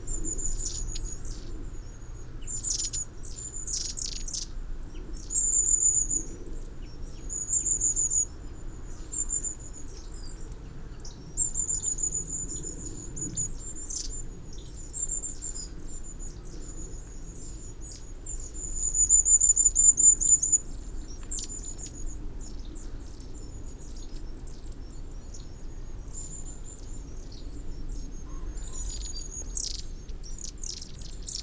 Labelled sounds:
Long-tailed Tit (Aegithalos caudatus)
- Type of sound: call
- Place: Ryedale District (near West Lutton), North Yorkshire, England, United Kingdom
- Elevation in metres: 90
- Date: 2011-11-06 08:23